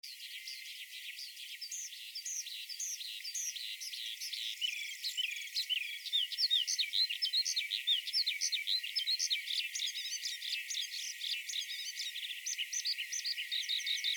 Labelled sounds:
Oriental Skylark (Alauda gulgula)
- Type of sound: song
- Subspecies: inconspicua
- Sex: male
- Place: Jizzakh District, Jizzakh Province, Uzbekistan
- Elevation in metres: 300
- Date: 2014-05-07 06:30